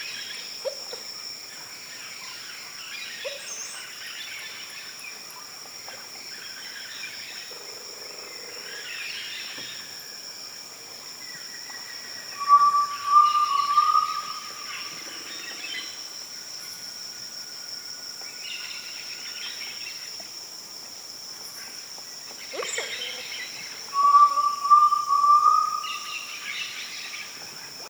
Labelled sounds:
Undulated Tinamou (Crypturellus undulatus)
- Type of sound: song